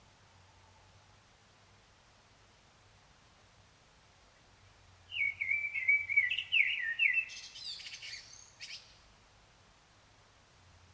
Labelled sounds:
Common Blackbird (Turdus merula)
- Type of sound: song